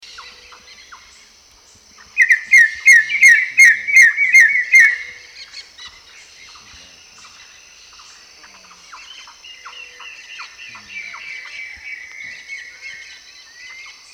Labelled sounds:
Goeldi's Antbird (Percnostola goeldii)
- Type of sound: song
- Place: Ramal do Noca, Rio Branco, Acre, Brazil
- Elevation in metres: 200
- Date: 2018-07-06 07:00